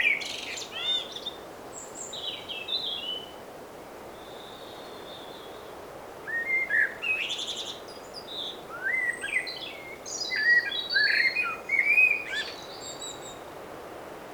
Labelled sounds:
Common Blackbird (Turdus merula)
- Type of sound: song